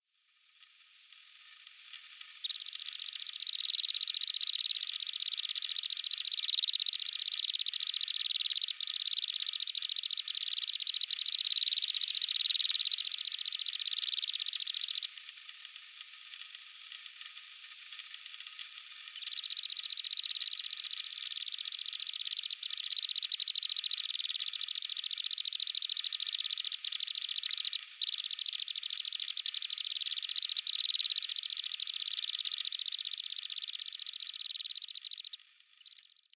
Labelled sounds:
Temminck's Stint (Calidris temminckii)
- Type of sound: song
- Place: Tana, Finnmark, Norway
- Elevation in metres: 20
- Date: 2009-06-20 14:00
- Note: PICTURE